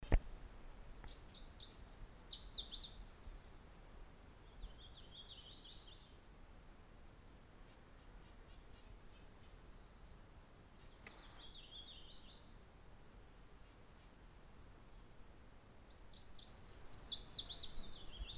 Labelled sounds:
Red-faced Warbler (Cardellina rubrifrons)
- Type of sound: song
- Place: Upper Ramsey Canyon, Cochise County, Arizona, United States
- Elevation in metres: 2000
- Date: 2016-08-19 10:00